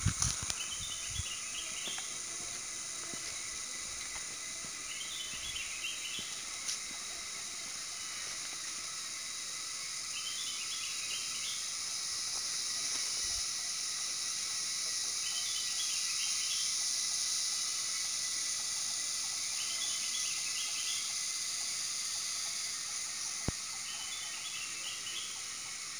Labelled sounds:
Spectacled Bulbul (Ixodia erythropthalmos)
- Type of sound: song
- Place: Trail to Krung Ching Waterfall, Khao Luang National Park, Thailand
- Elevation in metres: 1000
- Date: 2016-03-21 11:00